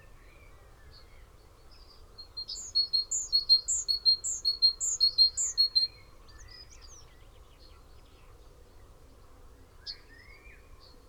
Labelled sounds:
Great Tit (Parus major)